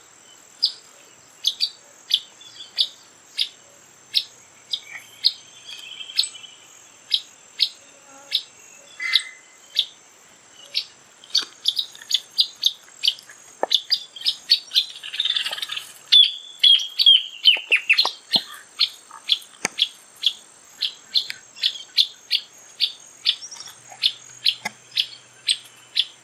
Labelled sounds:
Greater Thornbird (Phacellodomus ruber)